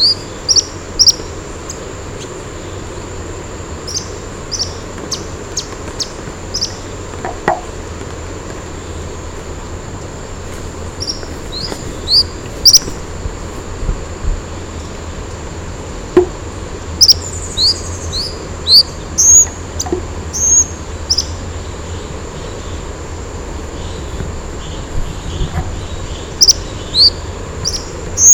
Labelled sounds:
Scaly-breasted Hummingbird (Phaeochroa cuvierii)
- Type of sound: song